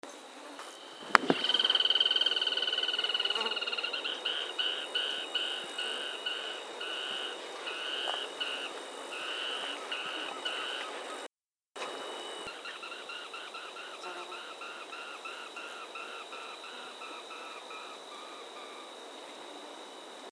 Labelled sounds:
Ocellated Crake (Micropygia schomburgkii)
- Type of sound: song
- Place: Atalaya, Ucayali Region, Peru
- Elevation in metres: 700
- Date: 2013-09-28 11:27